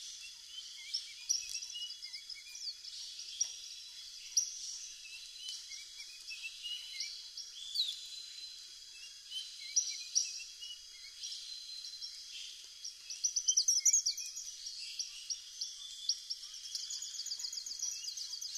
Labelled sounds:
Chestnut-capped Flycatcher (Erythrocercus mccallii)